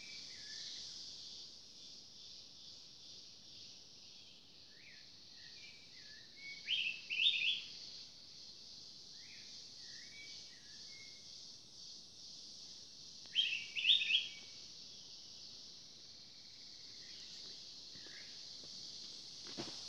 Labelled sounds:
Araripe Manakin (Antilophia bokermanni)
- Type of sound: song